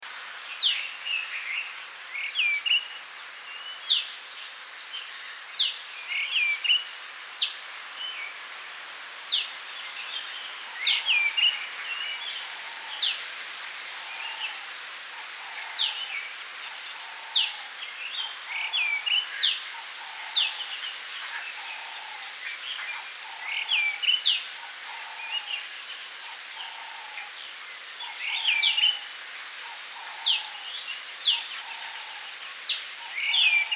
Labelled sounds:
Olive Thrush (Turdus olivaceus)
- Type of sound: song
- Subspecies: transvaalensis
- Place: Kruger's Camping, Thaba Chweu Local Municipality, Ehlanzeni, Mpumalanga, South Africa
- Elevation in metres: 1300
- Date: 2019-10-31 05:36